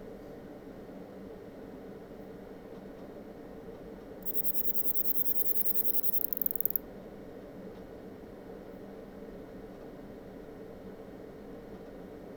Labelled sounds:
Platycleis affinis
- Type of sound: calling song